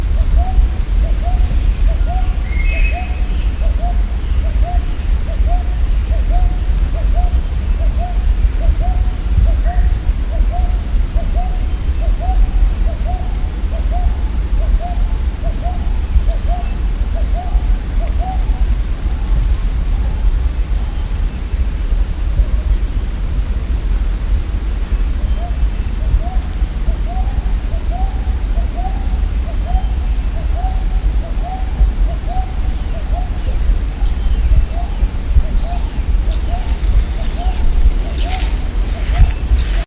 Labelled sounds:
Sultan's Cuckoo-Dove (Macropygia doreya)
- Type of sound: song
- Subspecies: doreya
- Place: Mile 45, Freeport, Papua, Indonesia
- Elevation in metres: 500
- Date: 1997-02-06 07:30